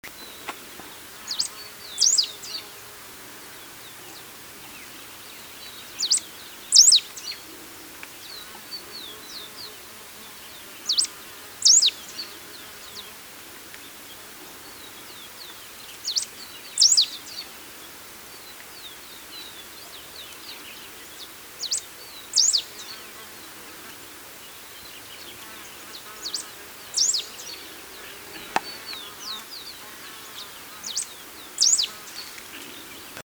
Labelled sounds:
Serra Finch (Embernagra longicauda)
- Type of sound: song
- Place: Parque Nacional da Serra do Cipó, Minas Gerais State, Brazil
- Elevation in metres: 800
- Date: 2002-10-29 05:42
- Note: campo rupestre - c. 100 m away, down a rocky hillside